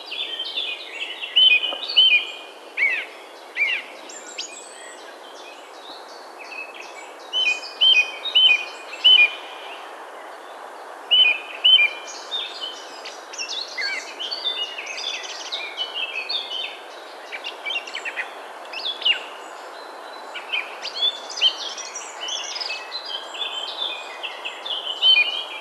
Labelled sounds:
Song Thrush (Turdus philomelos)
- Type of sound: song